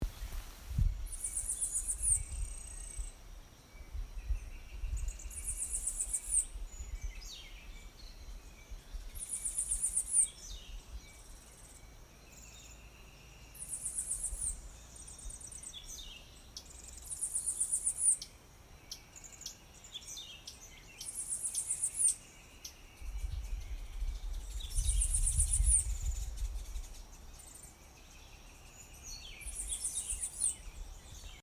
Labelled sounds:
Bananaquit (Coereba flaveola)
- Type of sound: song
- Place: Arenal Observatory Lodge, Fortuna, Costa Rica
- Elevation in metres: 750
- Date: 2016-07-26 06:00
- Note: Singing from flowering shrubs on which it was feeding. First song phrase occurs at ~0:01 and repeats about every 4 seconds for the remainder of recording. In a manicured garden about 15ft away from me